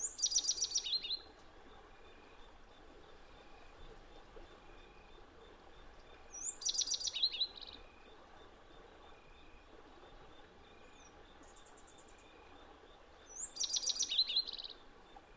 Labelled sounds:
Oaxaca Sparrow (Aimophila notosticta)
- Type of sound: song